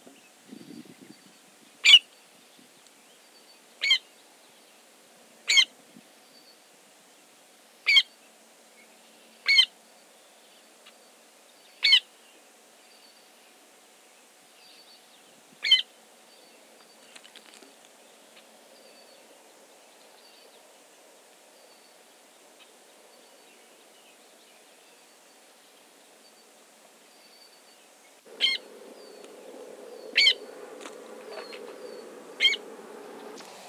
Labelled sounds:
Virginia Rail (Rallus limicola)
- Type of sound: call